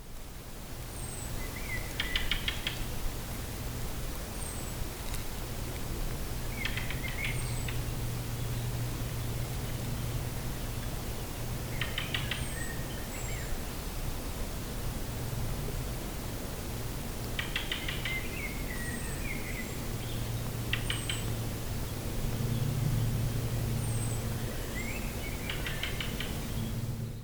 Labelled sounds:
Ring Ouzel (Turdus torquatus)
- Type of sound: alarm call
- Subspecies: alpestris
- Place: Haut-Jura, Ain, France
- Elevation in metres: 1400
- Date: 2013-06-25 15:00
- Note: Probably a pair near nest or young